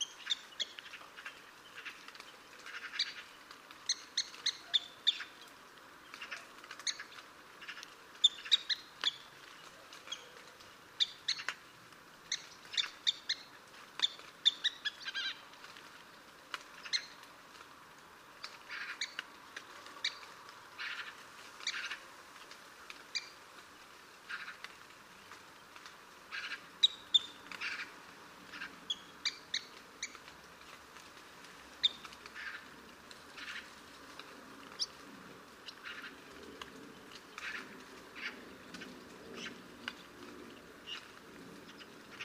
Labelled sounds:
Water Rail (Rallus aquaticus)
- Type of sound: call